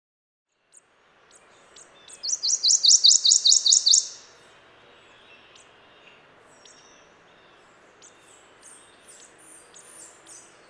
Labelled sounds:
Prothonotary Warbler (Protonotaria citrea)